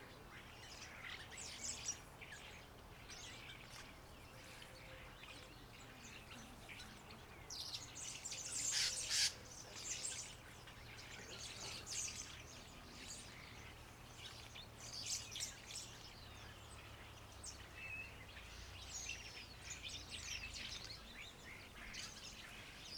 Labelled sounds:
Common Starling (Sturnus vulgaris)
- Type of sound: call